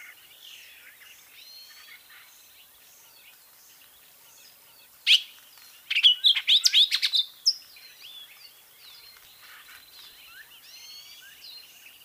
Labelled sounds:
Hooded Oriole (Icterus cucullatus)